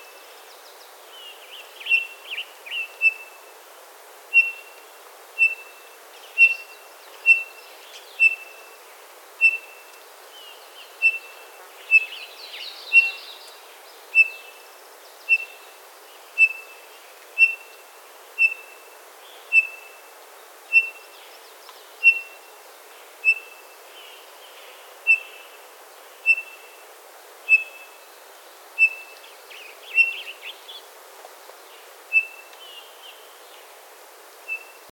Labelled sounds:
Townsend's Solitaire (Myadestes townsendi)
- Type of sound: call